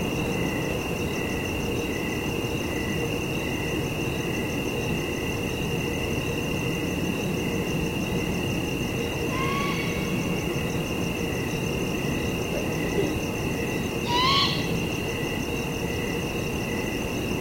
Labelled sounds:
Great Horned Owl (Bubo virginianus)
- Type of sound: begging call